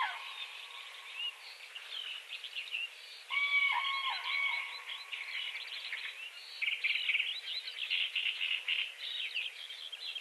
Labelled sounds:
Common Crane (Grus grus)